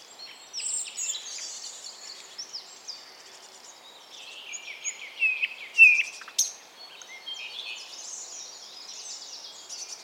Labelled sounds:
Thrush Nightingale (Luscinia luscinia)
- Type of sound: song